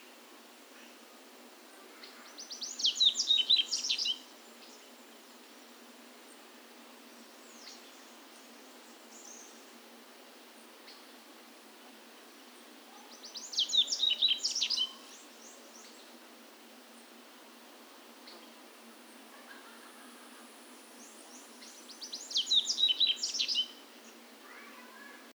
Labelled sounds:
Double-collared Seedeater (Sporophila caerulescens)
- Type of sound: song